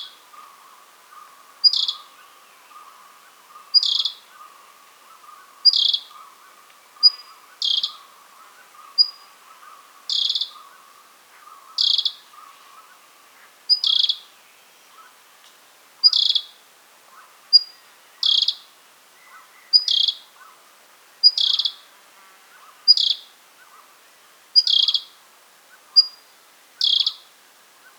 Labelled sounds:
Little Pied Flycatcher (Ficedula westermanni)